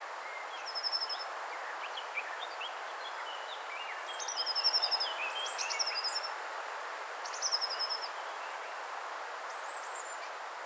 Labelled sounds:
Eurasian Blue Tit (Cyanistes caeruleus)
- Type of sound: call, song
- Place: Siebentischwald, Augsburg, Bavarian Swabia, Bavaria, Germany
- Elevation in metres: 500
- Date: 2014-06-28 10:30
- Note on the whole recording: in mixed forest, 20 m nearby a little creek - sound was trapped